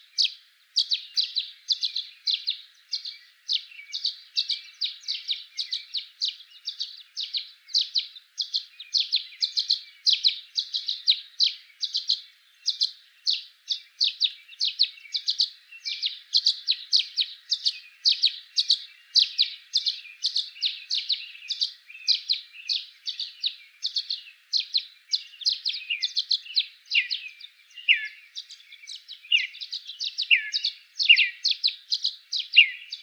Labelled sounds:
Violet-green Swallow (Tachycineta thalassina)
- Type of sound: song